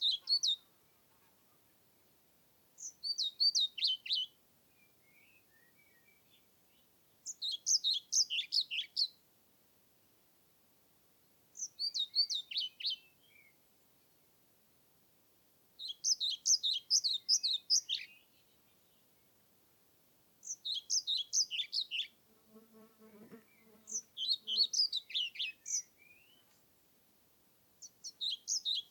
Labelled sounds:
European Pied Flycatcher (Ficedula hypoleuca)
- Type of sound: song